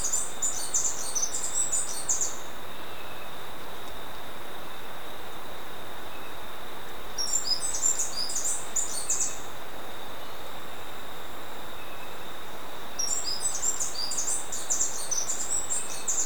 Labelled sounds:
Andean Emerald (Uranomitra franciae)
- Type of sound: song